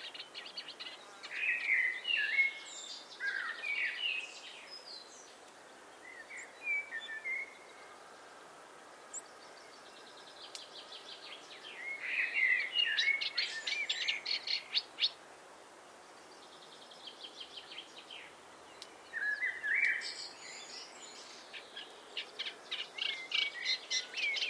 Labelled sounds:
Eurasian Reed Warbler (Acrocephalus scirpaceus)
- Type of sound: song